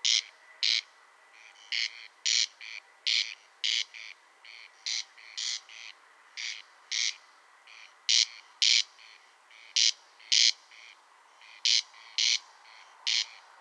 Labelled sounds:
Corn Crake (Crex crex)
- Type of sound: song